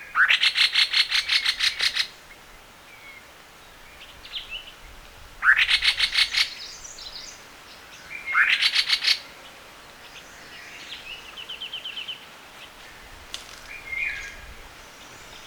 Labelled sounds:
Rusty-cheeked Scimitar Babbler (Erythrogenys erythrogenys)
- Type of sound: call